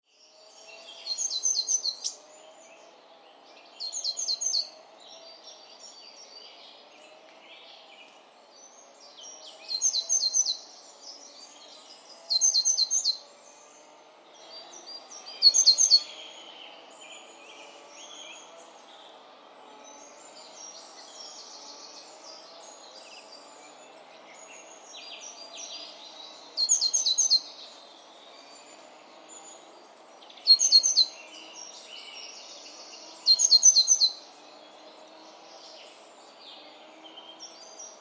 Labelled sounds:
Coal Tit (Periparus ater)
- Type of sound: song
- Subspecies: vieirae
- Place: Sisalde, Ames, A Coruña, Galicia, Spain
- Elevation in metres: 30
- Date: 2022-01-24 17:30